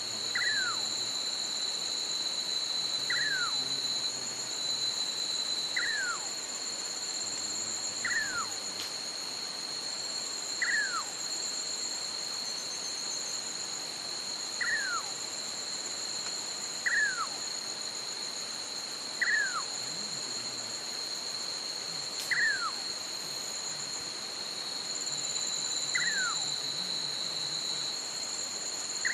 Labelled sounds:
Anthony's Nightjar (Nyctidromus anthonyi)
- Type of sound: song